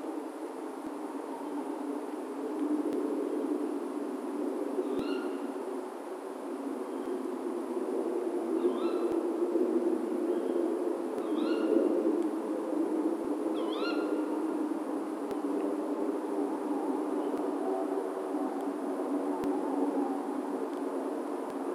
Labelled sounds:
Tawny Owl (Strix aluco)